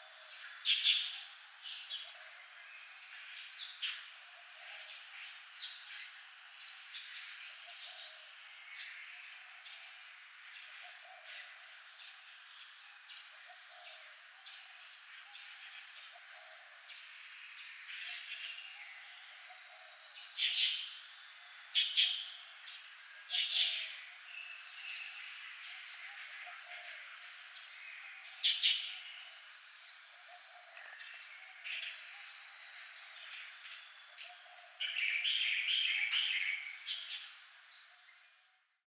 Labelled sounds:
Pale Thrush (Turdus pallidus)
- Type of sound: call